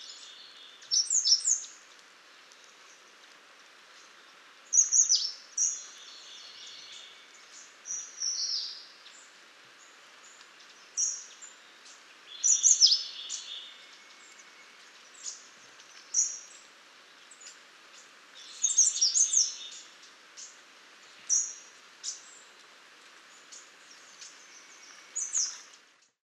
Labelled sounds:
Ashy-throated Warbler (Phylloscopus maculipennis)
- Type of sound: song